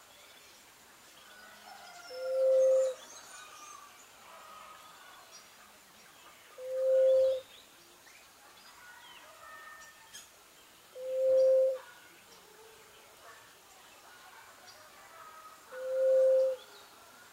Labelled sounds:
Grey-fronted Dove (Leptotila rufaxilla)
- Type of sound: song